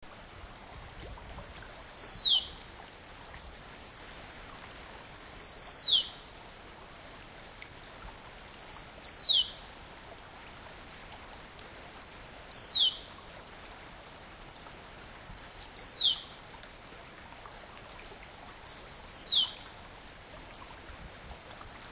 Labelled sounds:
Mountain Wagtail (Motacilla clara)
- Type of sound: song
- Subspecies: torrentium
- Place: Mau Forest, Kenya
- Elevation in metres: 2200
- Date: 2011-01-21 17:30